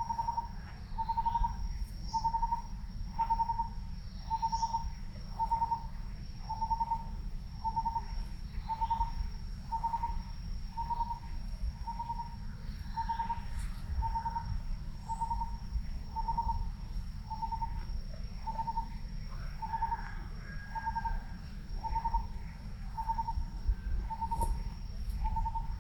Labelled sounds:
Lineated Barbet (Psilopogon lineatus)
- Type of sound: song